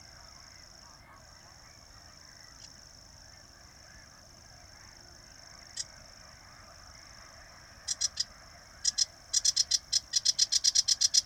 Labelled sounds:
Sedge Warbler (Acrocephalus schoenobaenus)
- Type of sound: song